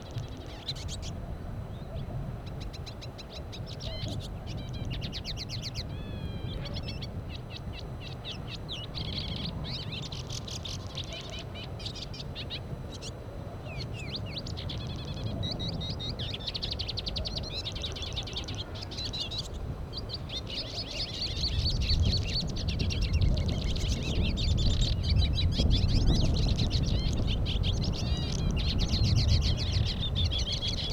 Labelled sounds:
Ethiopian Swallow (Hirundo aethiopica)